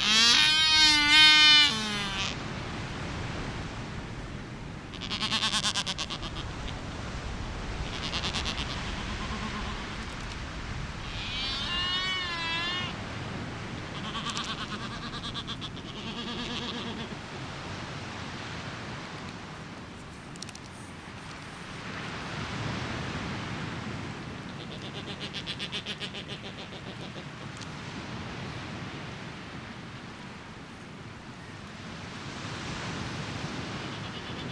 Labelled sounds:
Black-browed Albatross (Thalassarche melanophris)
- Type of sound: call